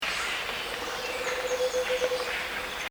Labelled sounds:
Scaled Antpitta (Grallaria guatimalensis)
- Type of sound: song
- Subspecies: roraimae
- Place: Gran Sabana, Bolívar, Venezuela
- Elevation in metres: 950
- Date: 2011-03-18 06:14
- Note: Bird singing from deep forested valley down to small river near road; but not seen. Song series repeated at rather long intervals, order of 1 + minutes. Evidence of presence here. Song appeared independent of playback. ssp based on location, not verified